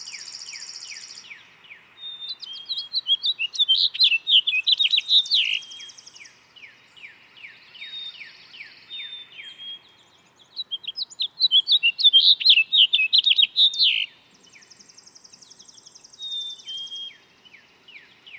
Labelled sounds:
House Finch (Haemorhous mexicanus)
- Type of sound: song